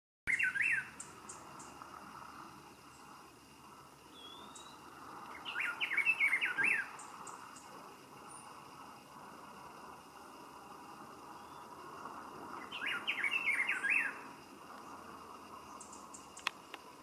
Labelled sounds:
Rufous-browed Peppershrike (Cyclarhis gujanensis)
- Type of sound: song
- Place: Cozumel (near San Miguel de Cozumel), Cozumel, Quintana Roo, Mexico
- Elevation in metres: 10
- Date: 2019-10-26 07:00